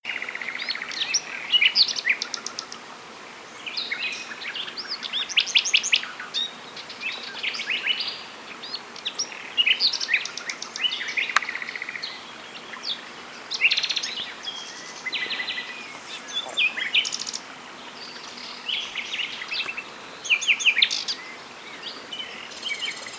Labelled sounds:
Common Nightingale (Luscinia megarhynchos)
- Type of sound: song
- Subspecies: megarhynchos
- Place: Redondo, Redondo Municipality, Évora District, Portugal
- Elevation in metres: 398
- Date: 2014-04-04 17:00